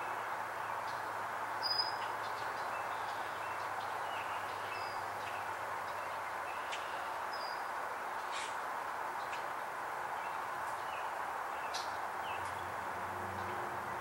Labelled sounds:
Red-winged Blackbird (Agelaius phoeniceus)